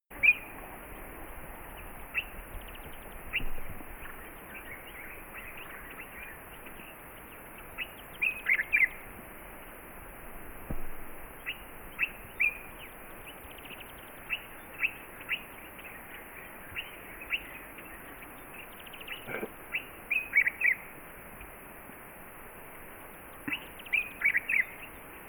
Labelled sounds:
Dark-capped Bulbul (Pycnonotus tricolor)